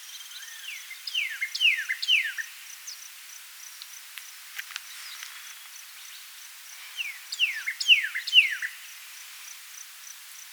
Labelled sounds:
Pyrrhuloxia (Cardinalis sinuatus)
- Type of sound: song